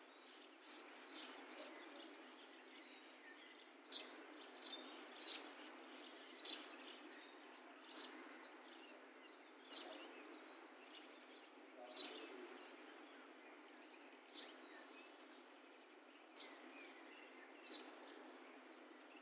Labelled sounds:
House Sparrow (Passer domesticus)